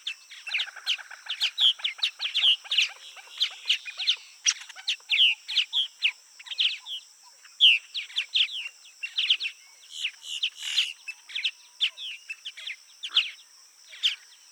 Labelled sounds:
Purple Martin (Progne subis)
- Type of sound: call